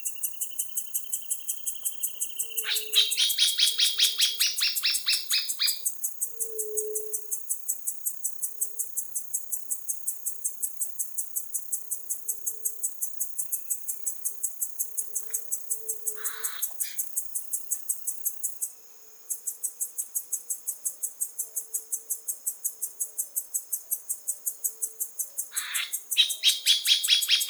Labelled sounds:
Planalto Woodcreeper (Dendrocolaptes platyrostris)
- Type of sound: call